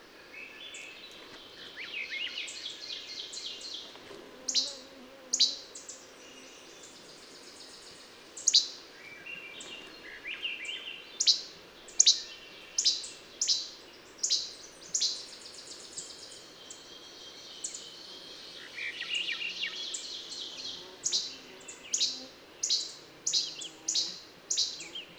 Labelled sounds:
Least Flycatcher (Empidonax minimus)
- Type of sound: song